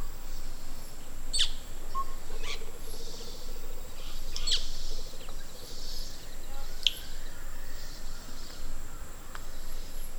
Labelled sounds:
Brown-winged Starling (Aplonis grandis)
- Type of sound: call